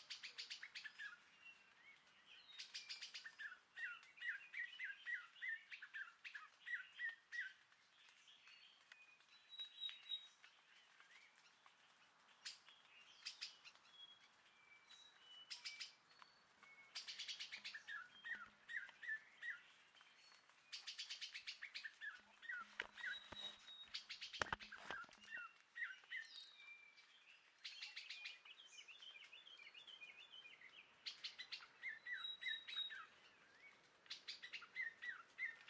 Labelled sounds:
Grey-headed Bristlebill (Bleda canicapillus)